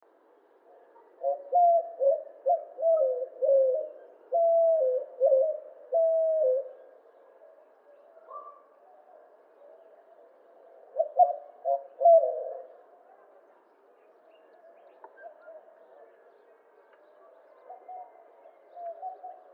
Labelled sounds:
White-winged Dove (Zenaida asiatica)
- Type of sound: song
- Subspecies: mearnsi
- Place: Alamos, Sonora, Mexico
- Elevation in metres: 300
- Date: 2019-07-21 09:28
- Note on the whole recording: singing from 6 m up in a fig tree in a residential yard; heavily filtered for urban noise